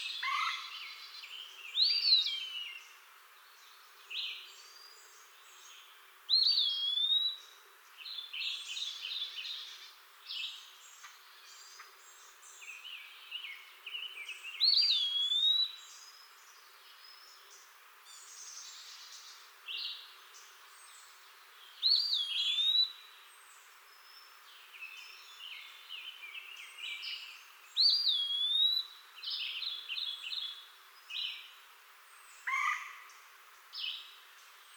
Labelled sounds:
Eastern Wood Pewee (Contopus virens)
- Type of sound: song